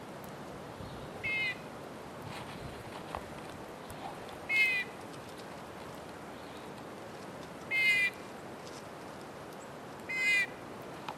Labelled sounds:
Little Rush Warbler (Bradypterus baboecala)
- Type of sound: alarm call
- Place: Port Alfred, Western District, Eastern Cape, South Africa
- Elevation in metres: 10
- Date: 2017-06-24 11:30
- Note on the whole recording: Single note call, probably a warning call, by a Little Rush Warbler sitting in some reeds on the riverbank in mid winter